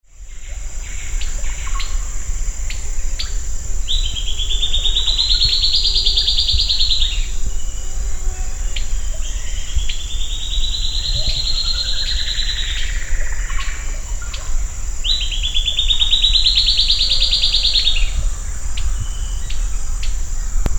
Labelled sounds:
Silvered Antbird (Sclateria naevia)
- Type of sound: call, song
- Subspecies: argentata
- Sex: female, male
- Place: Explorama Lodge, Loreto, Peru
- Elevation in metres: 100
- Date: 2009-01-01 7:15